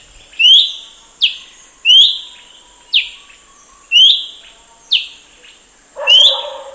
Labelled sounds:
Horsfield's Babbler (Malacocincla sepiaria)
- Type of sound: call, song
- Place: Gomantong Caves, Kinabatangan, Sabah, Borneo, Malaysia
- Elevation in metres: 30
- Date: 2015-08-28 15:30